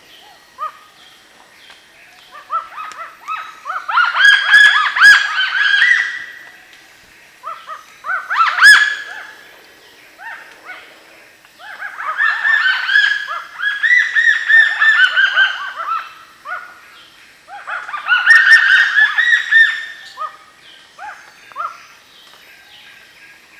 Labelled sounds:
Bushy-crested Hornbill (Anorrhinus galeritus)
- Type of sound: call